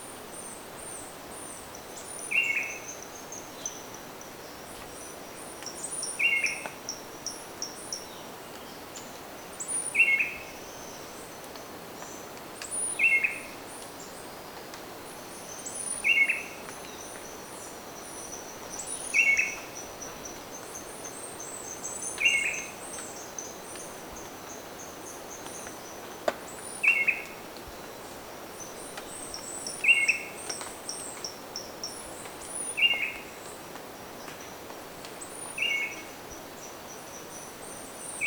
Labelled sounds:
Grey-breasted Wood Wren (Henicorhina leucophrys)
- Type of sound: call